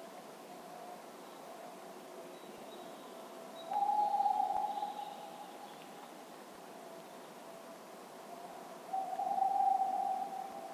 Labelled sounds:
Tawny Owl (Strix aluco)
- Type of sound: song